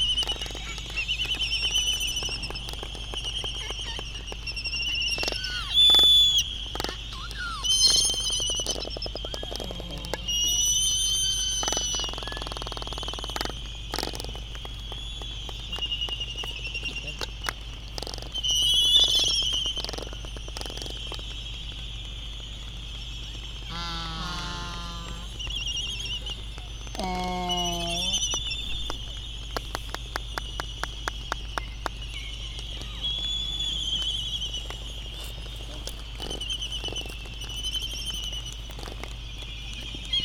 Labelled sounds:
Laysan Albatross (Phoebastria immutabilis)